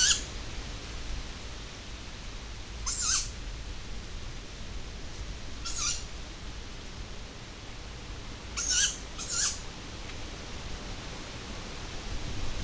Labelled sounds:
Tawny Owl (Strix aluco)
- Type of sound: begging call